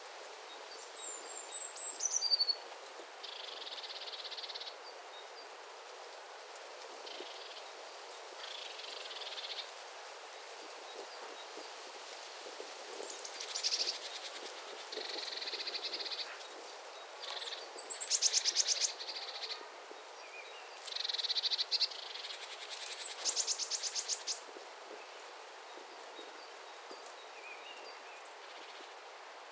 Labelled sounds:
Eurasian Blue Tit (Cyanistes caeruleus)